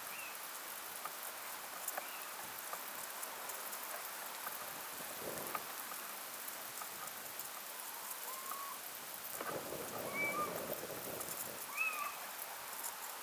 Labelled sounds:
Little Owl (Athene noctua)